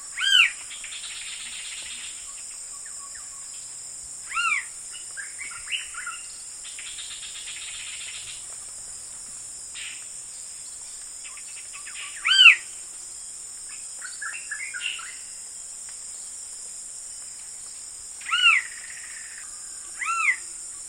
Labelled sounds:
Blue-winged Pitta (Pitta moluccensis)
- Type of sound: call